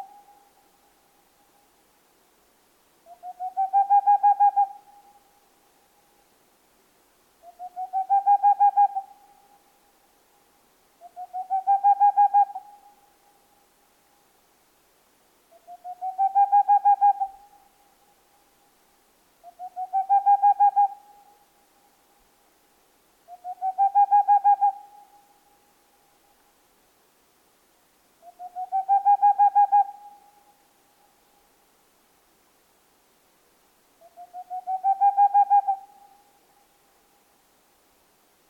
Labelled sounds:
Boreal Owl (Aegolius funereus)
- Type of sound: song